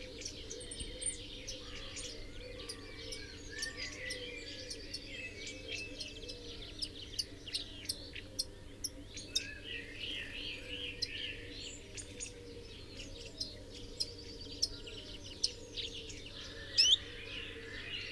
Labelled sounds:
Common Chiffchaff (Phylloscopus collybita)
- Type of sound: call